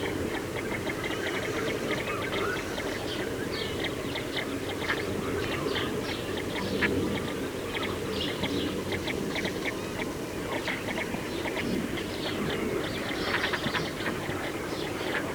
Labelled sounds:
Northern Shoveler (Spatula clypeata)
- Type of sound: call, flight call
- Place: Moëze, Charente-Maritime, Nouvelle-Aquitaine, France
- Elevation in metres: 0
- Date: 2018-02-04 08:30